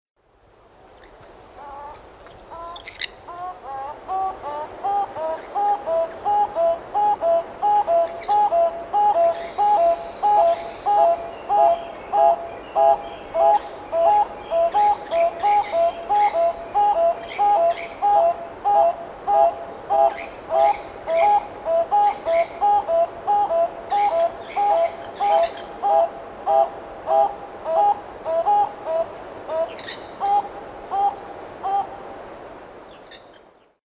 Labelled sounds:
Toucan Barbet (Semnornis ramphastinus)
- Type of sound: duet
- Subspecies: ramphastinus
- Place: Cotopaxi: Las Palmas-La Chala, Ecuador
- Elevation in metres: 1700